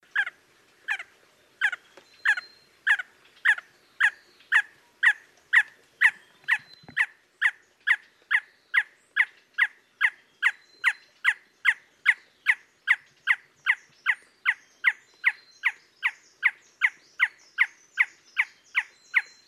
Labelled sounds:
Rufous-vented Tapaculo (Scytalopus femoralis)
- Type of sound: song
- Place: Oxapampa, Pasco, Peru
- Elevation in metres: 2600
- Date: 2015-06-08 07:30